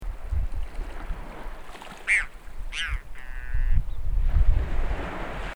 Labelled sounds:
Bonaparte's Gull (Chroicocephalus philadelphia)
- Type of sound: call
- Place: Village (near Norwick), Shetland Islands, Scotland, United Kingdom
- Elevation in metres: 0
- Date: 2021-08-17 09:30